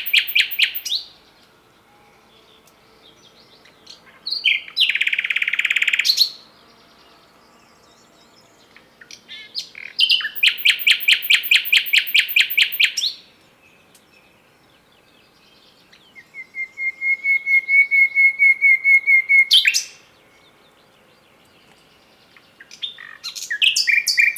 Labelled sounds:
Common Nightingale (Luscinia megarhynchos)
- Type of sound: song